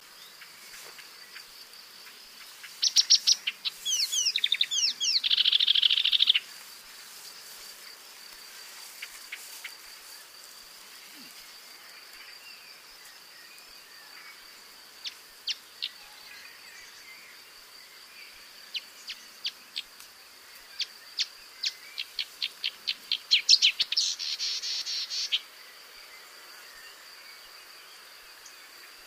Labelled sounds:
Marsh Warbler (Acrocephalus palustris)
- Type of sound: song
- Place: Le Sappey, France
- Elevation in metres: 1000
- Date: 2011-06-13 14:30